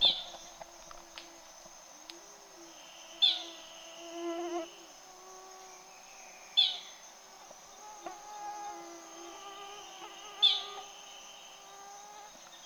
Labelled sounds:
Kinglet Manakin (Machaeropterus regulus)
- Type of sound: song